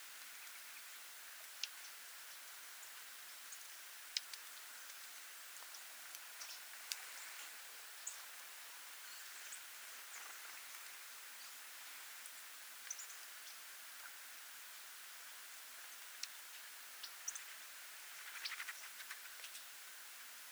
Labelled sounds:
Dark-eyed Junco (Junco hyemalis)